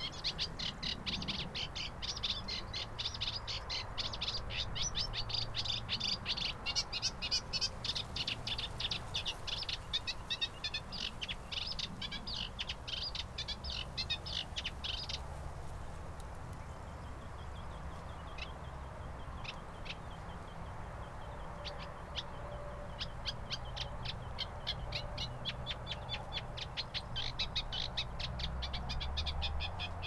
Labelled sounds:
Eurasian Reed Warbler (Acrocephalus scirpaceus)